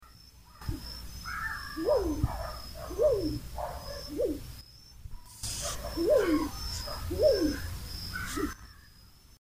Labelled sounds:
Mottled Owl (Strix virgata)
- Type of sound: song
- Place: Santa Ana, Santa Ana., El Salvador
- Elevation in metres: 750
- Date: 2018-05-05 23:00
- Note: vive en área montañosa canta solo por la noche